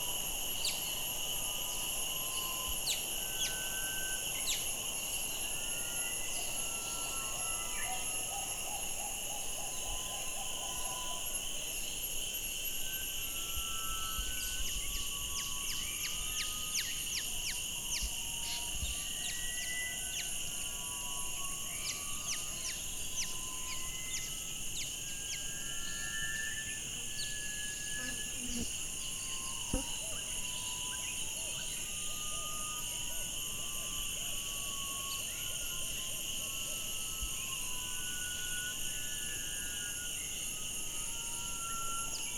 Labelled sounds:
Palau Fantail (Rhipidura lepida)
- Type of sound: call